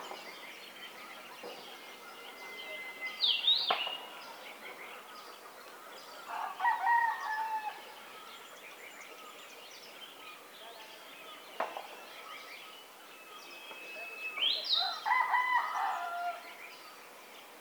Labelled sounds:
Brown-flanked Bush Warbler (Horornis fortipes)
- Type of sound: song
- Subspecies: fortipes
- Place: Floral Breeze hotel, Kanpetlet, Myanmar
- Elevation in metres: 1850
- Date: 2020-03-08 07:31
- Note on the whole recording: Unattended recorder on hotel balcony